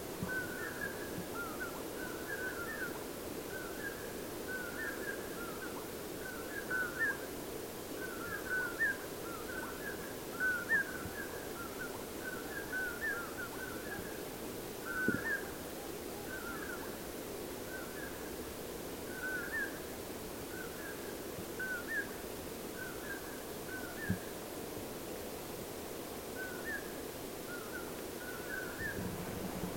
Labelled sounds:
Common Poorwill (Phalaenoptilus nuttallii)
- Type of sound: call